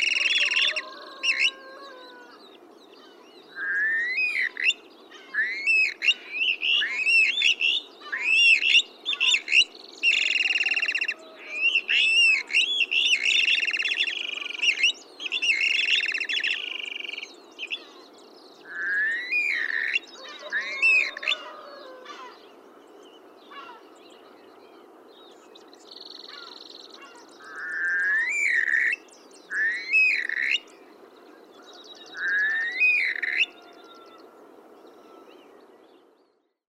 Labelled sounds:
Plumbeous Rail (Pardirallus sanguinolentus)
- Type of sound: song